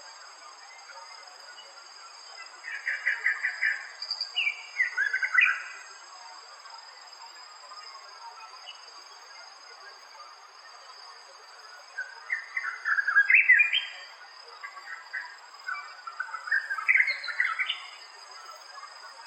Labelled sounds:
Little Greenbul (Eurillas virens)
- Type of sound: song